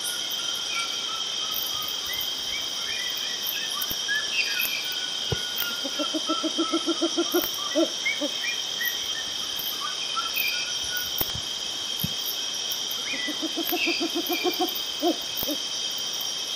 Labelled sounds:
Black-banded Owl (Strix huhula)